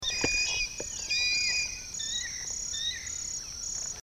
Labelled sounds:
Whistling Heron (Syrigma sibilatrix)
- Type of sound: call
- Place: Córrego Fundo, Catalão, Goiás state, Brazil
- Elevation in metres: 700
- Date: 2008-03-29 09:00